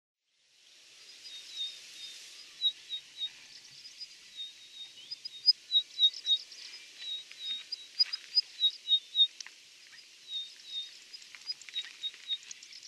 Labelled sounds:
Wing-snapping Cisticola (Cisticola ayresii)
- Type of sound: display flight
- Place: Chelmsford Nature Reserve, Kwazulu-Natal, South Africa
- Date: 2014-10-26 07:00